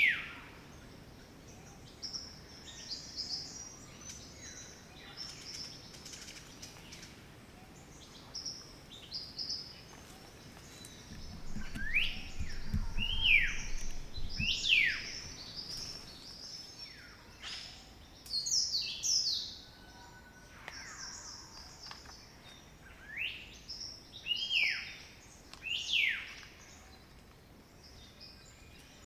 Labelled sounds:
Black-faced Monarch (Monarcha melanopsis)
- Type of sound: song